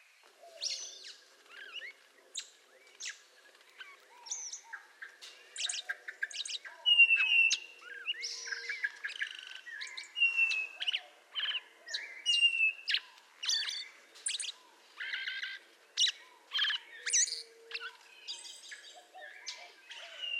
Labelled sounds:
Rufous-backed Thrush (Turdus rufopalliatus)